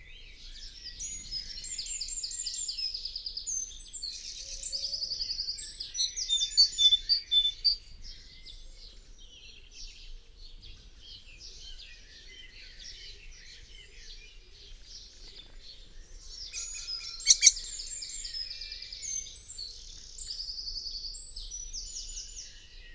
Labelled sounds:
Great Tit (Parus major)
- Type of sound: song